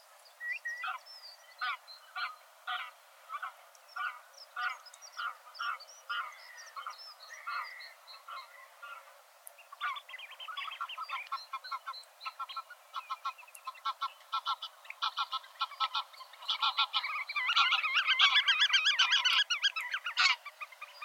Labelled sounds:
Black-tailed Godwit (Limosa limosa)